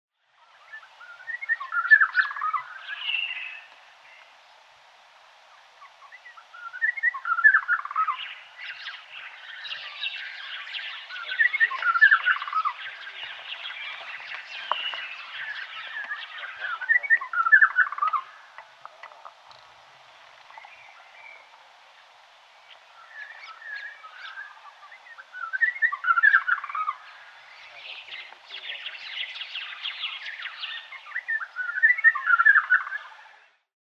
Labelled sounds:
Rockrunner (Achaetops pycnopygius)
- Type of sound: song
- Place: Erongo Wilderness Lodge, Namibia
- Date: 2016-11-12 6:30